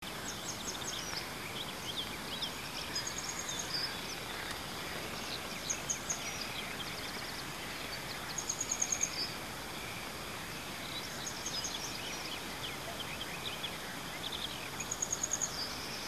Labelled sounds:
Grey Wagtail (Motacilla cinerea)
- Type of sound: call, song
- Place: Donões, Montalegre, Vila Real, Portugal
- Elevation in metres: 950
- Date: 2018-07-07 10:10